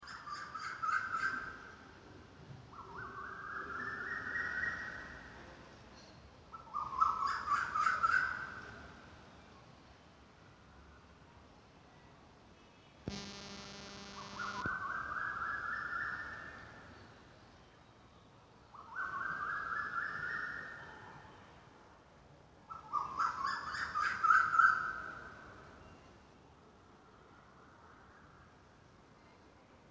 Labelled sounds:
Asian Koel (Eudynamys scolopaceus)
- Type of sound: call
- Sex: male
- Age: adult
- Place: Meilin Village No.1, Shenzhen Shi, Guangdong Sheng, China
- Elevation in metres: 50
- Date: 2020-04-10 18:57